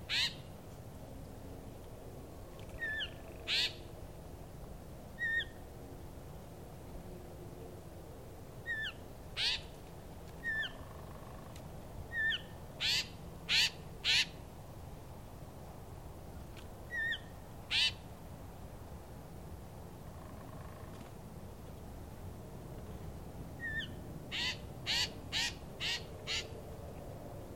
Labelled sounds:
Audubon's Oriole (Icterus graduacauda)